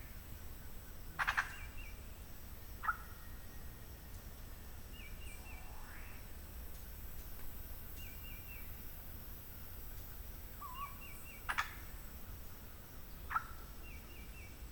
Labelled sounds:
Chestnut-headed Oropendola (Psarocolius wagleri)
- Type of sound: call, song
- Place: Pipeline Road, Soberania National Park, Panama
- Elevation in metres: 50
- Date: 2017-04-05 09:20
- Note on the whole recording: Singing from perches about 5 to 7 m from the ground. Sang many types of songs here